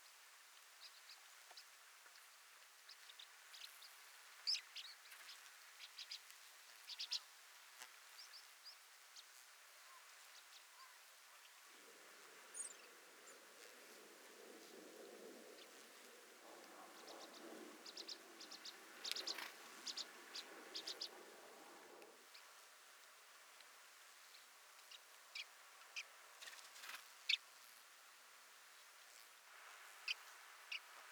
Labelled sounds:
European Rock Pipit (Anthus petrosus)